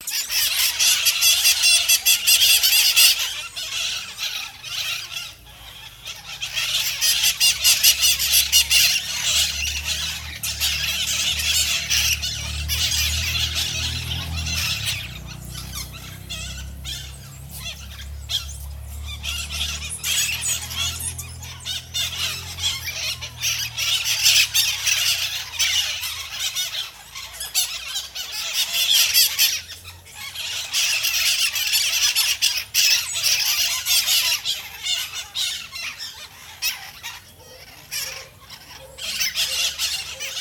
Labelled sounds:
White-eyed Parakeet (Psittacara leucophthalmus)
- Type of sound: song
- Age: adult
- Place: San Pedro, San Pedro, Misiones, Argentina
- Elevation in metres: 550
- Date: 2019-11-03 13:30
- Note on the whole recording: Grabador Smartphone Motorola G5 aplicación RecForge II. Normalización y corte. Bandada grande de Calancates en un Paraiso